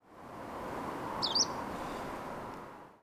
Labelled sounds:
Hume's Leaf Warbler (Phylloscopus humei)
- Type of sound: call
- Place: Cordes-sur-Ciel, Tarn, Occitanie, France
- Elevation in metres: 220
- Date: 2017-02-12 16:15
- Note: Single call. In a cypress tree in Cordes' cemetery